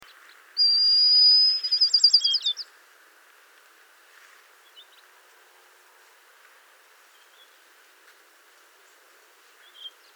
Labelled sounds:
White-rumped Hawk (Parabuteo leucorrhous)
- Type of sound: call
- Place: ACP Abra Patricia-Alto Nieva, San Martín, Peru
- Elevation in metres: 2230
- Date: 2010-01-04 11:16